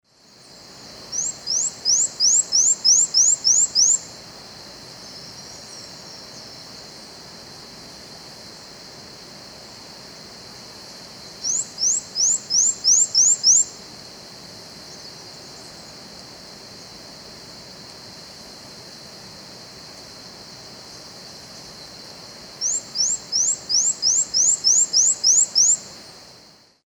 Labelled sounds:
Fawn-breasted Tanager (Pipraeidea melanonota)
- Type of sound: song
- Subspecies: venezuelensis
- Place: Napo: 'Guango Lodge', Ecuador
- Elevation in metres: 2700